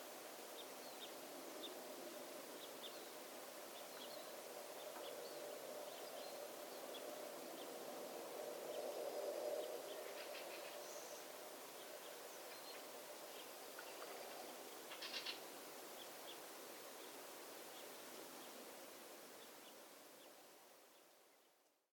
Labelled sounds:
Parrot Crossbill (Loxia pytyopsittacus)